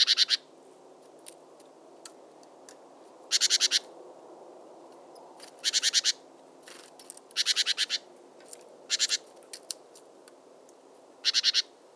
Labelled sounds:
Great Tit (Parus major)
- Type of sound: call